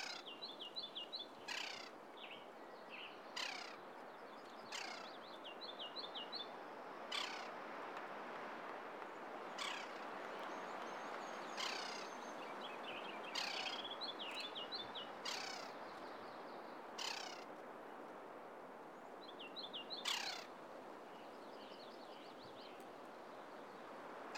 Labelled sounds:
Williamson's Sapsucker (Sphyrapicus thyroideus)
- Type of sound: alarm call